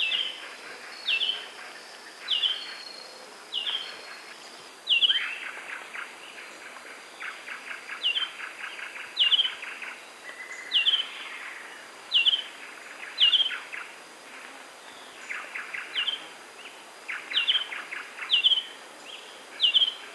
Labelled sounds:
Guianan Tyrannulet (Zimmerius acer)